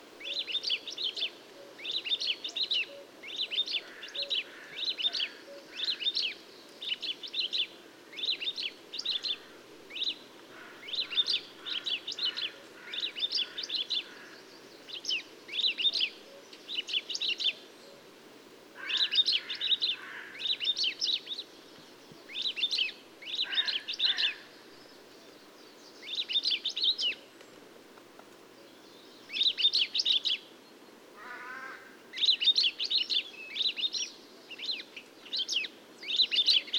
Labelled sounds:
Long-tailed Rosefinch (Carpodacus sibiricus)
- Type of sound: song
- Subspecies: sibiricus
- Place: near Akku, Kazakhstan
- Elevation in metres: 170
- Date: 2011-05-14 07:29